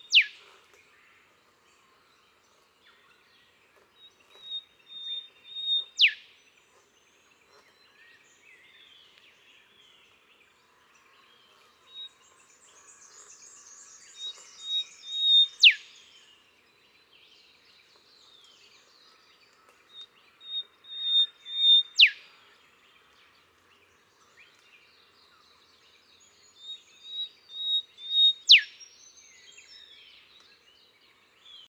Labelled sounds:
Australian Golden Whistler (Pachycephala pectoralis)
- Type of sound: song